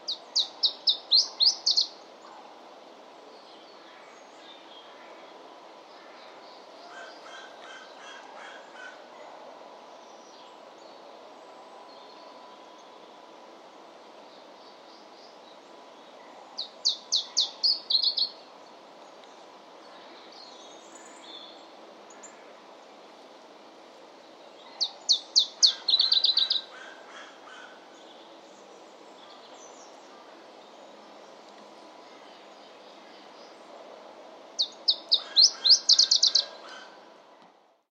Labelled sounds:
Iberian Chiffchaff (Phylloscopus ibericus)
- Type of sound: song